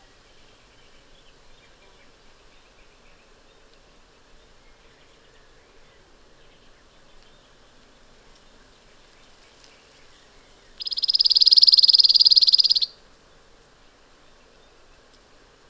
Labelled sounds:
Cirl Bunting (Emberiza cirlus)
- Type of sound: song